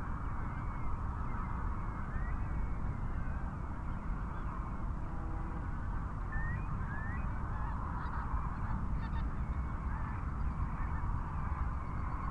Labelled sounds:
Pink-footed Goose (Anser brachyrhynchus)